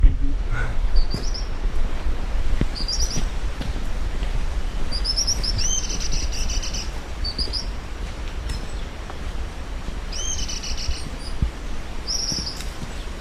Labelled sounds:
Cliff Flycatcher (Hirundinea ferruginea)
- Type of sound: song, song or calls?
- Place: Tunnel near Tarapoto, San Martin, Peru
- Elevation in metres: 1000
- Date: 2006-09-26 07:30